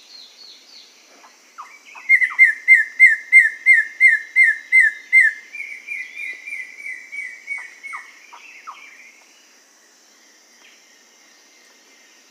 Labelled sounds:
Goeldi's Antbird (Percnostola goeldii)
- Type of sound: song